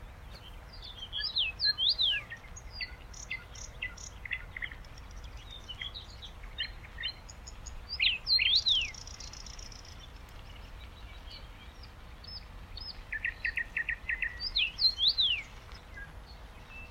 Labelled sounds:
Common Rosefinch (Carpodacus erythrinus)
- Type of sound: song
- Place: Oset, Örebro, Sweden
- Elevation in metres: 20
- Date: 2018-05-15 15:00